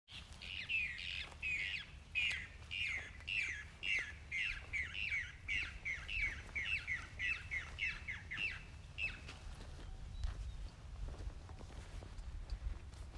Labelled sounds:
Brown Cacholote (Pseudoseisura lophotes)
- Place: Ceibas, Islas del Ibicuy, Entre Ríos, Argentina
- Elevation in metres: 0
- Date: 2024-03-29 7:30